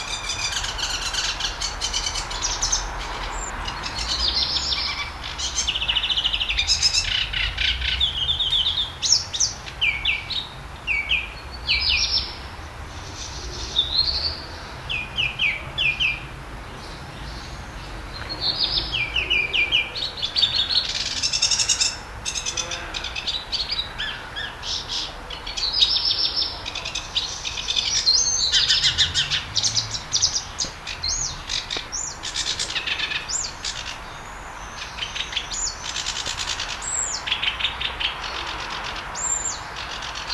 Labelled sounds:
Sedge Warbler (Acrocephalus schoenobaenus)
- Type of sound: song
- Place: Kreisfreie Stadt Weimar (near Weimar), Thüringen, Germany
- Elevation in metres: 220
- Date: 2022-05-20 09:00
- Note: Acrocephalus schoenobaenus??